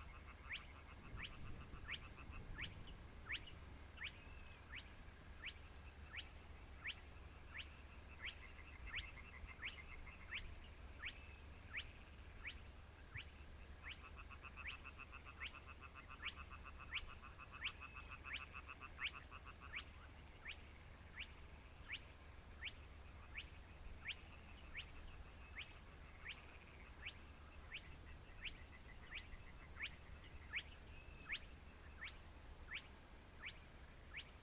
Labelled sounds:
Spotted Crake (Porzana porzana)
- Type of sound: song